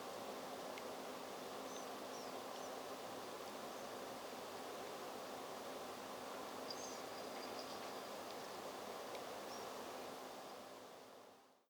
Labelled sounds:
European Pied Flycatcher (Ficedula hypoleuca)
- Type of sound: nocturnal flight call